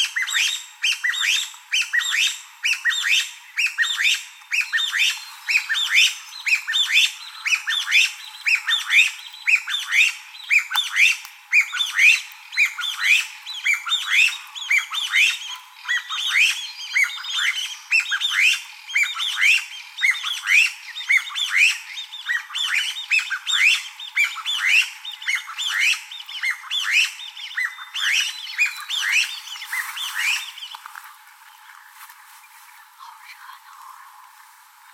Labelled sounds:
Chinese Bamboo Partridge (Bambusicola thoracicus)
- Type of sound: song